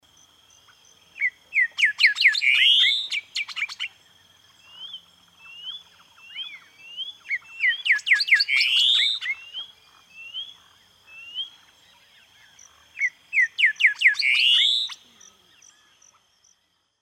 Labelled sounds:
Blue-grey Saltator (Saltator coerulescens)
- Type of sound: duet, song
- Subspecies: coerulescens
- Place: Aquidauana, MS. Road to Barra Mansa, Brazil
- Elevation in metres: 174
- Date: 2000-01-11 06:44
- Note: Road to Barra Mansa. Scattered clumps of bushes with short grass between. Song after playback by two birds, probably a pair